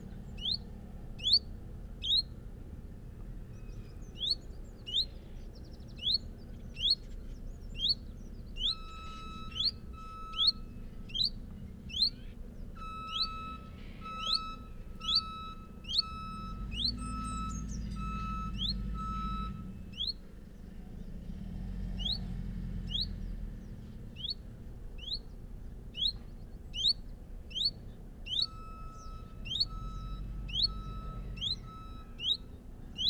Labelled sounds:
Common Chiffchaff (Phylloscopus collybita)
- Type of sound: call